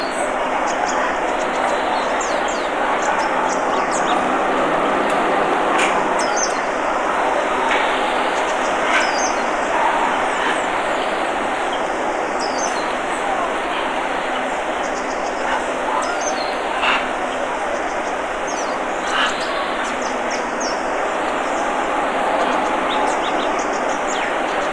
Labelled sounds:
Lesser Goldfinch (Spinus psaltria)
- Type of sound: song
- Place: Valencia area, Carabobo, Venezuela
- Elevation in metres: 400
- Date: 1995-06-11 16:00
- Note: ID certainty 100%. (Archiv. tape 19 side B track 6 seq. A)